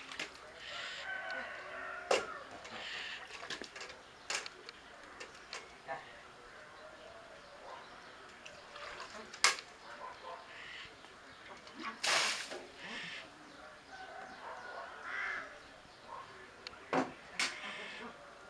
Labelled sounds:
Eurasian Jay (Garrulus glandarius)
- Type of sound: call